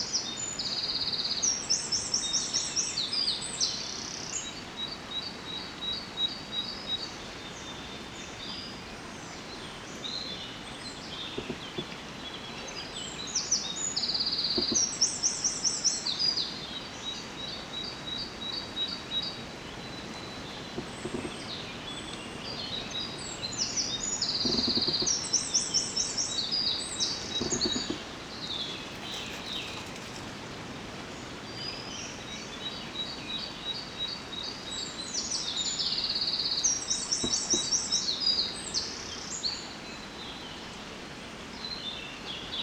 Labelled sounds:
Eurasian Wren (Troglodytes troglodytes)
- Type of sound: song